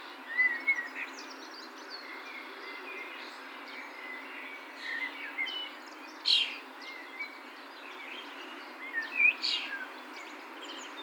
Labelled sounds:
Common Blackbird (Turdus merula)